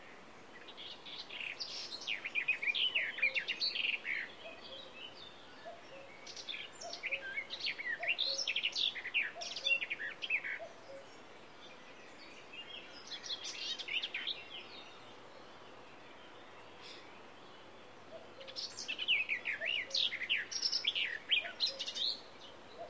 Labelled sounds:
Garden Warbler (Sylvia borin)
- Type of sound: song
- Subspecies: borin
- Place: La Mare aux Sangliers (near Itteville), Essonne, Île-de-France, France
- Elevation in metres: 60
- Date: 2020-06-18 10:00